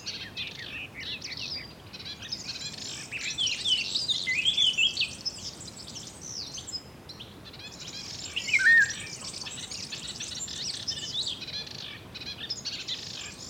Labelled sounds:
Eurasian Golden Oriole (Oriolus oriolus)
- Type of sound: song